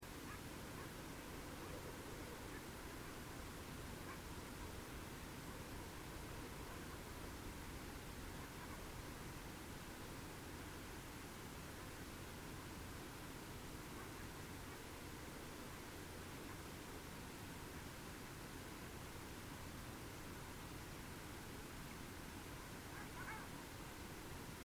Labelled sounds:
Long-tailed Duck (Clangula hyemalis)
- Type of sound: Nocturnal Flight Call
- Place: United States Caroline New York Nocturnal Flight Call Recording Station, United States
- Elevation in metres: 450
- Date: 2012-04-07
- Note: Nocturnal Flight Call Recording Station